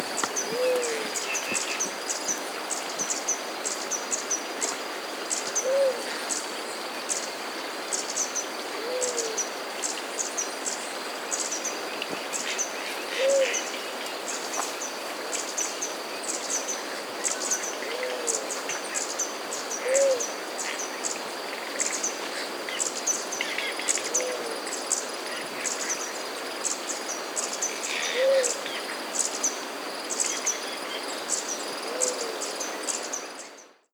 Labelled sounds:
Tolima Dove (Leptotila conoveri)
- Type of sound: song
- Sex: female
- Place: Ukuku Rural Lodge, Juntas, Ibague, Tolima, Colombia @ (4.5585, -75.3275), Colombia
- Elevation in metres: 1900
- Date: 2020-02-16 08:30
- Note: song of a pair, one ind. same as XC528207